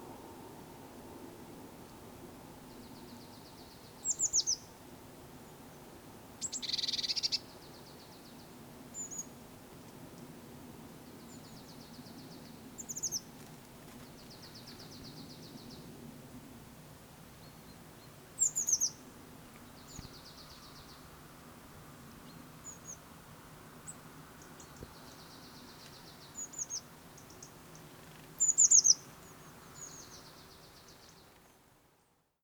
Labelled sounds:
Eurasian Blue Tit (Cyanistes caeruleus)